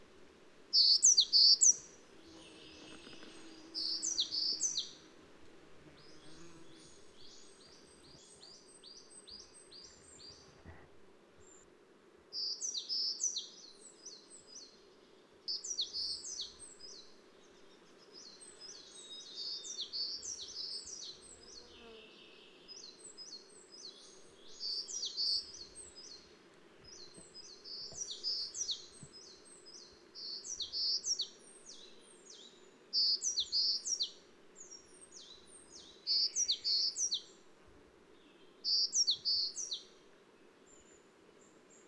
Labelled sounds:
Yellow-bellied Tit (Pardaliparus venustulus)
- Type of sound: song
- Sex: male
- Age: adult
- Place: nr Xiaolongmen Nat Forest Park, Beijing, Beijing Shi, China
- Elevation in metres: 1100
- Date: 2010-06-11 09:30